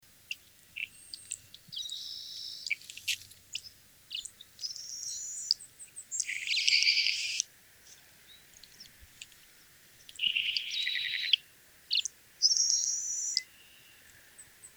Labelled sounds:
Saltmarsh Sparrow (Ammospiza caudacuta)
- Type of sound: song
- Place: Scarborough Marsh, Cumberland Co., Maine, United States
- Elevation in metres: 0
- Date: 2010-06-11 19:00